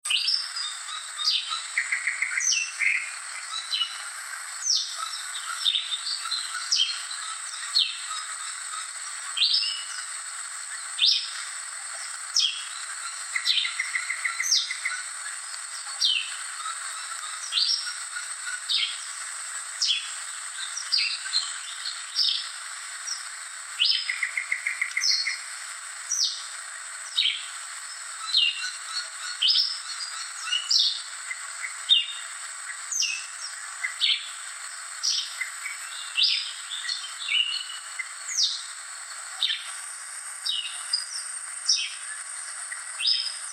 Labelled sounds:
Yellow-green Vireo (Vireo flavoviridis)
- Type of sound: song
- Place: Las Cienegas Fortyniner Wash, Pima County, Arizona, United States
- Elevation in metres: 1300
- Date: 2017-09-17 10:00